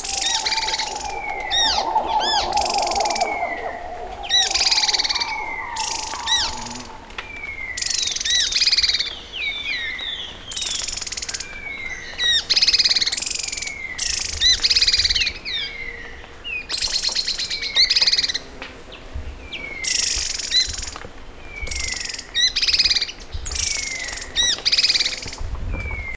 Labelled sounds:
White-flanked Antwren (Myrmotherula axillaris)